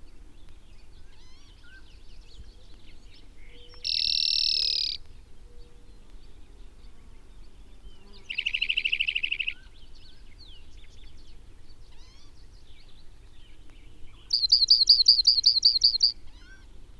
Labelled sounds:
Rock Wren (Salpinctes obsoletus)
- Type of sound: song